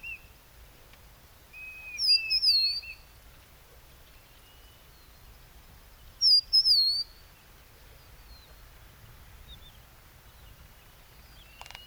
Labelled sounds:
Rufous-naped Lark (Mirafra africana)
- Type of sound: song